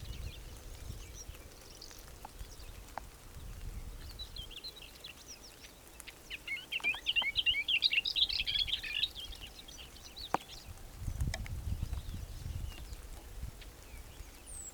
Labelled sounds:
Booted Warbler (Iduna caligata)
- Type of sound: song